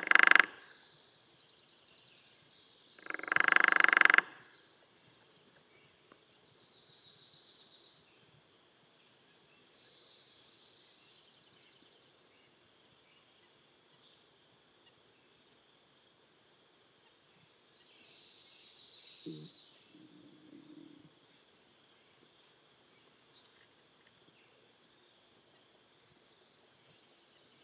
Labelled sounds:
Hairy Woodpecker (Leuconotopicus villosus)